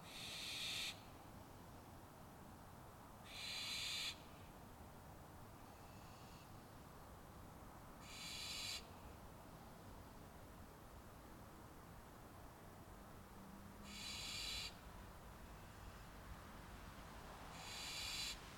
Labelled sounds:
Western Barn Owl (Tyto alba)